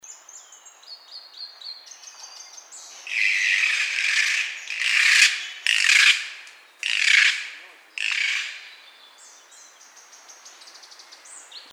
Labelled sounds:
New Zealand Kaka (Nestor meridionalis)
- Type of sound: call
- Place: Waipapa Ecological Area, Pureora Forest, North Island, New Zealand
- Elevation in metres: 300
- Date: 2015-11-24 09:00
- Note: Natural calls from an unseen bird as it flew over native forest